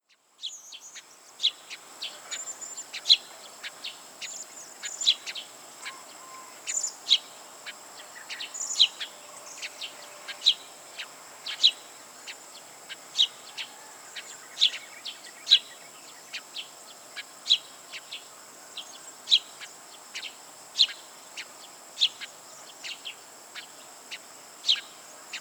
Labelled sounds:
Eurasian Tree Sparrow (Passer montanus)
- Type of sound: call
- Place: Sabah Tea Gardens, Ranau, Sabah, Malaysia
- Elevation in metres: 460
- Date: 2017-12-28 09:57